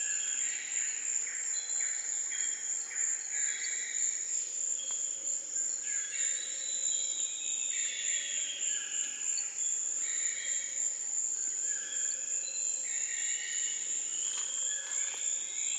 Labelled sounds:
Xingu Scale-backed Antbird (Willisornis vidua)
- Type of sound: song